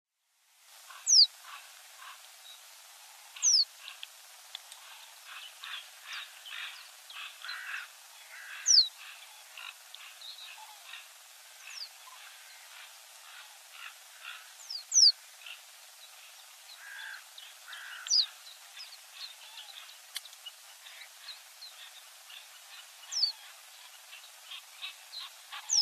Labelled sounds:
Common Reed Bunting (Emberiza schoeniclus)
- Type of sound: call
- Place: Coastal meadows near Põgari-Sassi, Estonia
- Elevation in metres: 0
- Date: 2017-09-20 10:43
- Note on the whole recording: Two call types. Amplified. Recorded from webcam Põgari-Sassi, Ridala Parish, Lääne maakond, Estonia